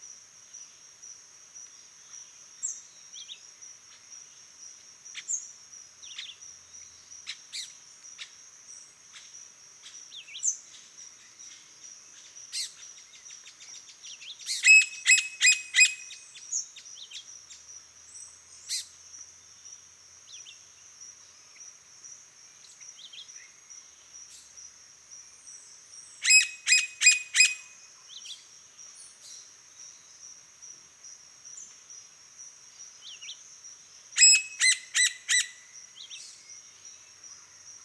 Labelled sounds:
Blond-crested Woodpecker (Celeus flavescens)
- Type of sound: song